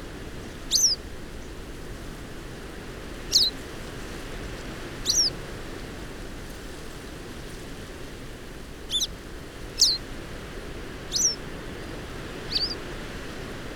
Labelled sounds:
Western Yellow Wagtail (Motacilla flava)